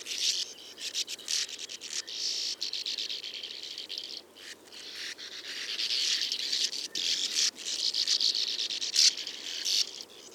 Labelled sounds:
Sand Martin (Riparia riparia)
- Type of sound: call